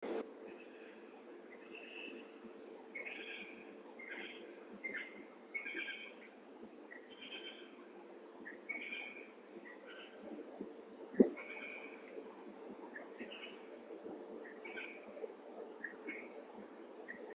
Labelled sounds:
Grey-headed Woodpecker (Picus canus)
- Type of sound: call
- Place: Augsburg, Siebenbrunn-Süd north, Germany
- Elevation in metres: 500
- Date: 2017-09-29 11:30